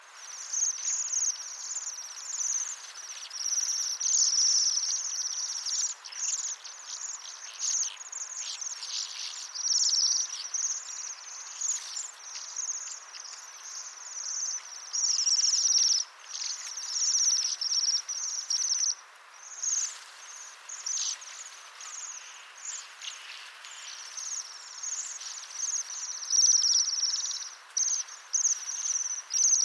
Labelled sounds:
Bohemian Waxwing (Bombycilla garrulus)
- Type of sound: call, song
- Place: Straumsbukta SNI, Norway
- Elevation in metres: 10
- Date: 2017-11-05 10:30
- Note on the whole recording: Zoom H5 Telinga stereo Pro-X, -1C and clear skies no wind. 30 feeding birds in a Rowan tree Sorbus aucuparia